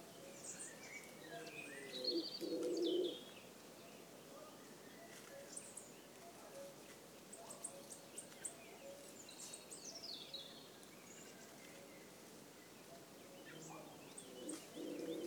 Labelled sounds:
Common Wood Pigeon (Columba palumbus)
- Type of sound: song